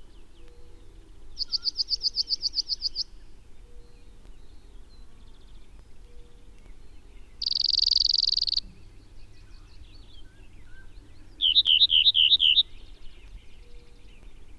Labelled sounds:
Rock Wren (Salpinctes obsoletus)
- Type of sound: song